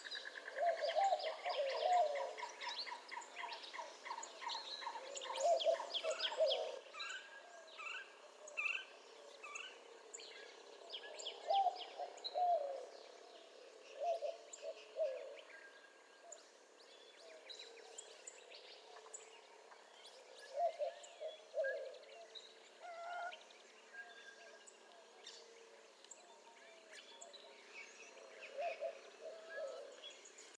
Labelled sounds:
White-winged Dove (Zenaida asiatica)
- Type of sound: song